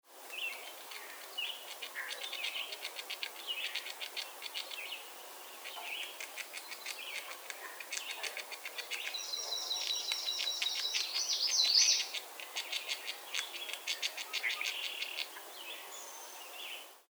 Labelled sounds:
Common Yellowthroat (Geothlypis trichas)
- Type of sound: call
- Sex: male
- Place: Réserve nationale de faune du lac Saint-François, Le Haut-Saint-Laurent, Québec, Canada
- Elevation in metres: 50
- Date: 2015-07-04 16:26
- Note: One male calling from a fallen tree near the ground with one female nearby (see XC292259). Habitat: young deciduous forest, shrubland, freshwater lake, freshwater marsh